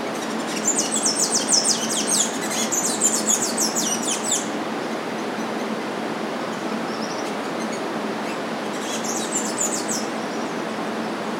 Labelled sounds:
Palm Tanager (Thraupis palmarum)
- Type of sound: song